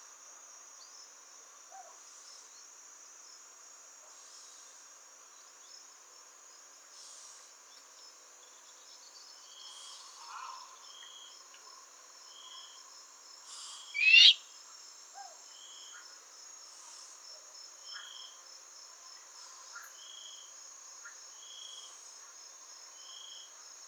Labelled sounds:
Brown Fish Owl (Ketupa zeylonensis)
- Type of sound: begging call